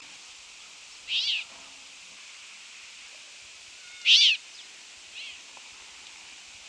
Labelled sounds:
Mourning Sierra Finch (Rhopospina fruticeti)
- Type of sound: call
- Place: Aija, Ancash, Peru
- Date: 2008-07-26 17:00
- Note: ID certainty 100%. (Archiv. tape 532 side A track 156 seq. A)